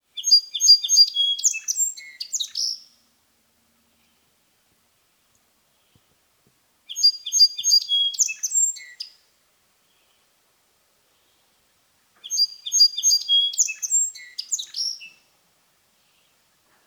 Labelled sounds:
Song Sparrow (Melospiza melodia)
- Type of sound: song, subsong
- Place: Minden Hills (near Minden), Haliburton County, Ontario, Canada
- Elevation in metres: 260
- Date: 2018-07-24 08:00
- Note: Rode NT2. In wooded area near cottages